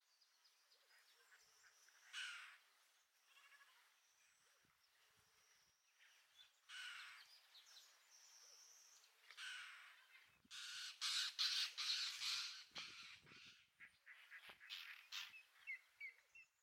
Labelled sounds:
Abyssinian Roller (Coracias abyssinicus)
- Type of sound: alarm call
- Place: Simal, Fatick, Senegal
- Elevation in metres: 10
- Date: 2015-05-23 15:00
- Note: Near presumed nest site (cavity in dead palm tree)